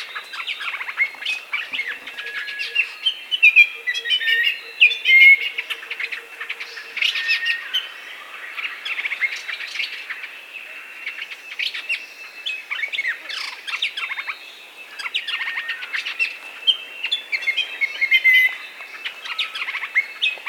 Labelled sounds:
Mountain Illadopsis (Illadopsis pyrrhoptera)
- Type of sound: song